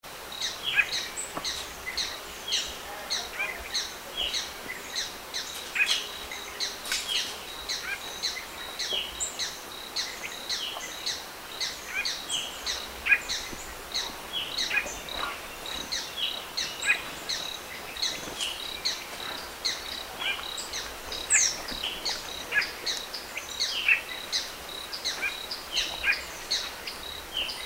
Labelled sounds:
Blue-crowned Chlorophonia (Chlorophonia occipitalis)
- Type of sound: song
- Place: Finca Las Nubes, overlook 1, Guatemala
- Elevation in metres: 1600
- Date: 2013-03-07 09:00